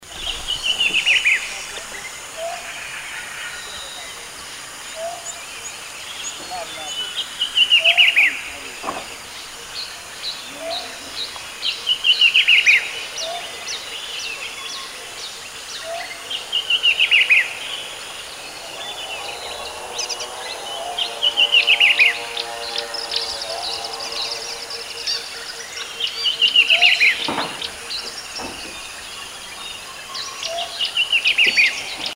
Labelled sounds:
Whistling Cisticola (Cisticola lateralis)
- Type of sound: song
- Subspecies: lateralis
- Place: Mankon Sacred Forest, Mankon, Cameroon
- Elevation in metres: 1300
- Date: 2012-04-03